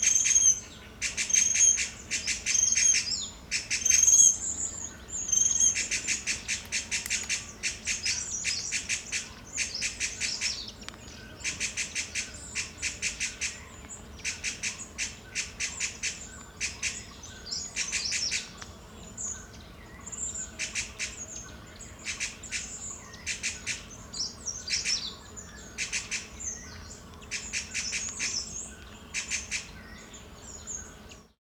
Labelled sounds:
Rufous Sibia (Heterophasia capistrata)
- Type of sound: call